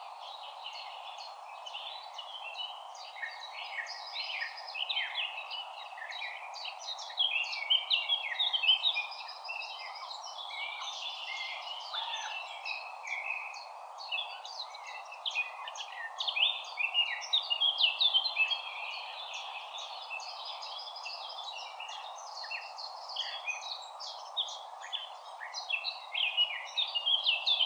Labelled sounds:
Eurasian Blackcap (Sylvia atricapilla)
- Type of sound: song